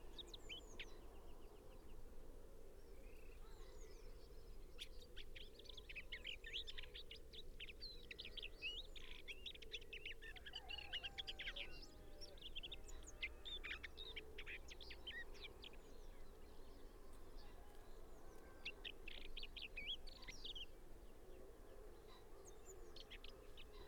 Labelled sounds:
Lesser Whitethroat (Curruca curruca)
- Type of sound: song